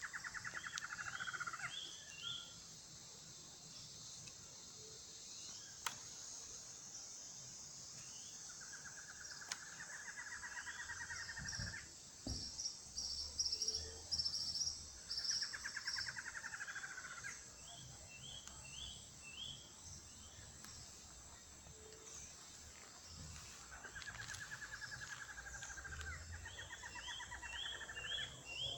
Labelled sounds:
Barred Antshrike (Thamnophilus doliatus)
- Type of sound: song